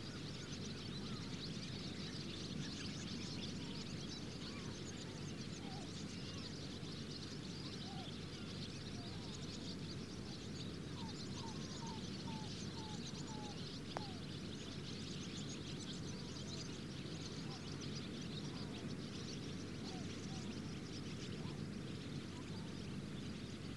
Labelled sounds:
Barn Swallow (Hirundo rustica)
- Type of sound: call